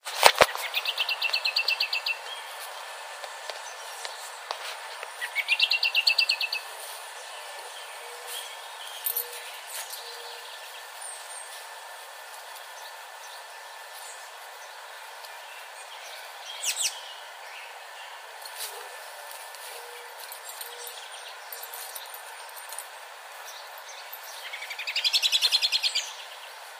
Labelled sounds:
American Robin (Turdus migratorius)
- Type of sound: call
- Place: Dover, Kent County, Delaware, United States
- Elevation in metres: 10
- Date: 2016-06-19 11:00
- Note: Bird flew in and gave several calls. Filtered and amplified